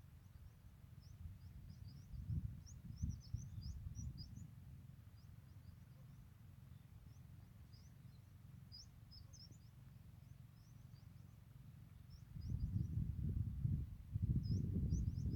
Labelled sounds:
Horned Lark (Eremophila alpestris)